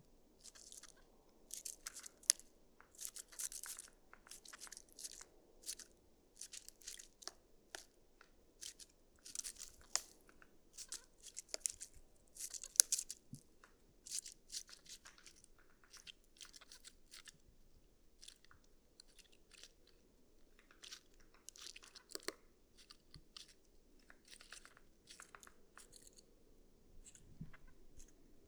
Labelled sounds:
Eurasian Three-toed Woodpecker (Picoides tridactylus)
- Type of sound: drumming